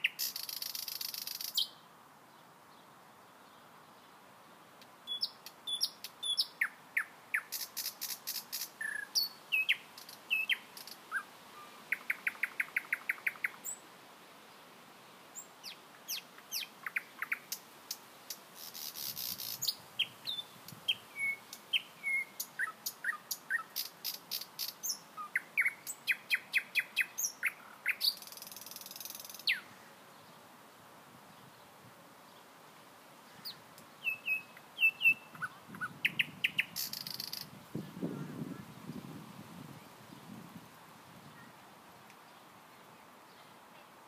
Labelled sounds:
Thrush Nightingale (Luscinia luscinia)
- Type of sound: song